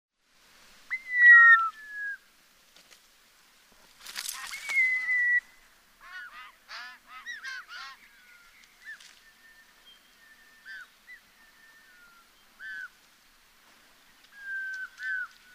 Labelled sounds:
White-winged Chough (Corcorax melanorhamphos)
- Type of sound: call
- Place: Patchewollock Bushland Reserve, Victoria, Australia
- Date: 2023-10-18 09:00